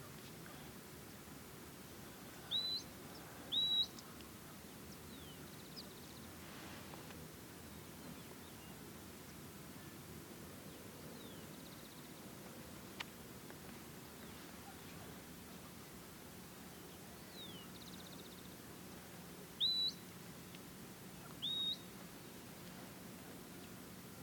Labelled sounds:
Streak-throated Bush Tyrant (Myiotheretes striaticollis)
- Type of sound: call, song
- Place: Sora, Boyacá, Colombia
- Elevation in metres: 3200
- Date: 2019-04-05 07:35
- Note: Calling intermittently (15-20 seconds) from exposed perch in open pasture